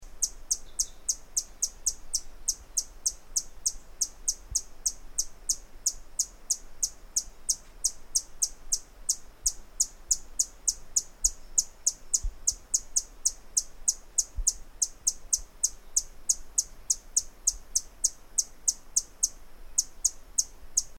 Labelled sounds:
Brown Inca (Coeligena wilsoni)
- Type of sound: call
- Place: Mashpi Road, Pichincha, Ecuador
- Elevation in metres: 1240
- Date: 2012-06-27 12:30
- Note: This seemed like an advertising call. The bird was perched in the understory in a patch of heliconias